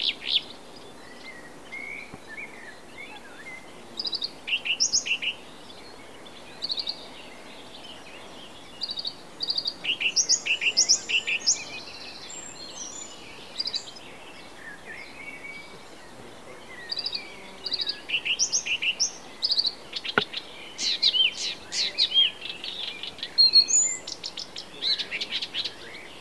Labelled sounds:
Blyth's Reed Warbler (Acrocephalus dumetorum)